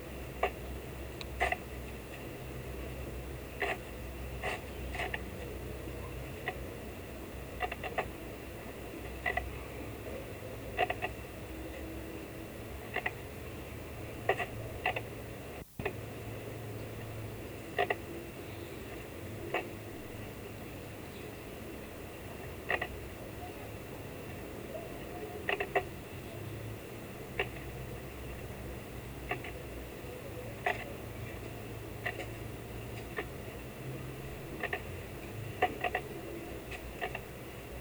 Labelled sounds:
Poecilimon bilgeri